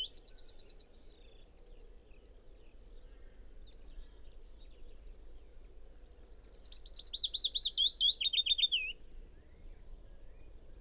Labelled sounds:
Willow Warbler (Phylloscopus trochilus)
- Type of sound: song